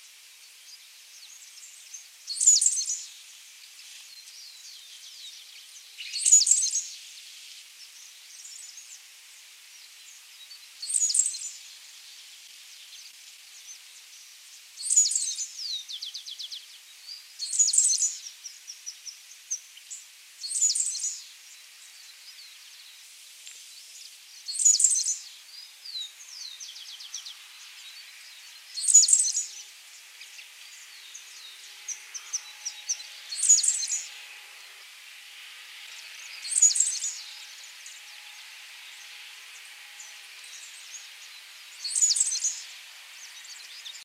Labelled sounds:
Dull-colored Grassquit (Asemospiza obscura)